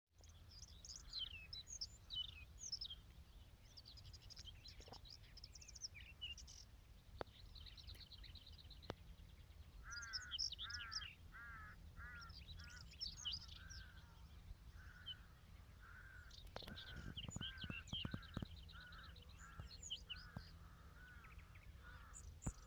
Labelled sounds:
Whinchat (Saxicola rubetra)
- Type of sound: song
- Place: Skævinge, Hillerød Municipality, Capital Region of Denmark, Denmark
- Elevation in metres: 10
- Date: 2018-05-05 07:30